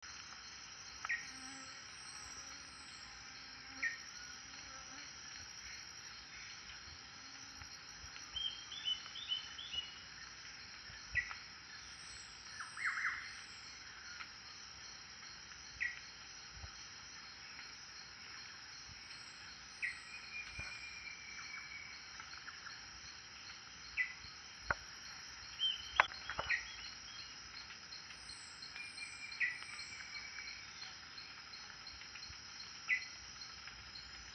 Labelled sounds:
Black-chested Tyrant (Taeniotriccus andrei)
- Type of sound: call
- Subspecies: klagesi
- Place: Açailândia, Açailândia, Maranhão, Brazil
- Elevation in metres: 240
- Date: 2019-01-25 05:30